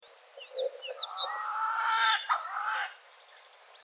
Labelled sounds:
Swainson's Spurfowl (Pternistis swainsonii)
- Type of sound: song
- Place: Nylsvley Nature Reserve, South Africa
- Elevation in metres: 1100
- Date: 2019-01-09 06:00